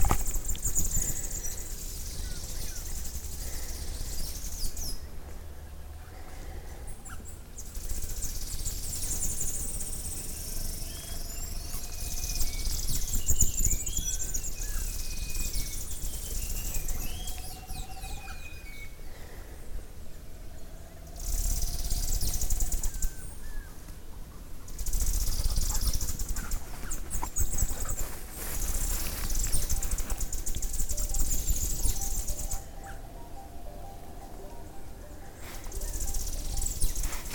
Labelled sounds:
Superciliaried Hemispingus (Thlypopsis superciliaris)
- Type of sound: song
- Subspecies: nigrifrons
- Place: Manantial track, Cerro Blanco Reserve, 8km WSW Otavalo, Imbabura Province, Ecuador
- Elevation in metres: 3200
- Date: 2016-12-01 07:00